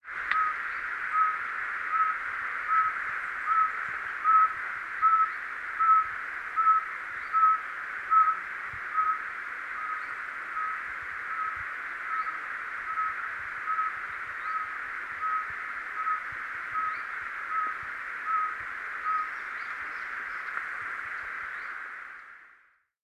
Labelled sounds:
Yungas Pygmy Owl (Glaucidium bolivianum)
- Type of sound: song
- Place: Manu road high, Peru
- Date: 2009-07-19 09:00
- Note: ID certainty 100%. (Archiv. tape 541 side A track 87 seq. A)